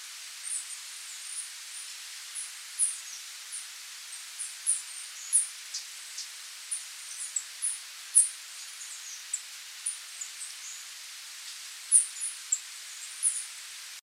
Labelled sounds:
Bolivian Brushfinch (Atlapetes rufinucha)